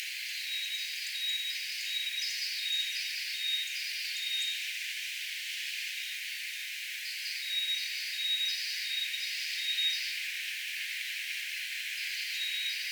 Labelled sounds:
Great Tit (Parus major)
- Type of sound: song
- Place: Baikal Ringing Station, Tankhoy, Irkutsk, Russian Federation
- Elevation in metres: 440
- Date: 2018-05-24 05:23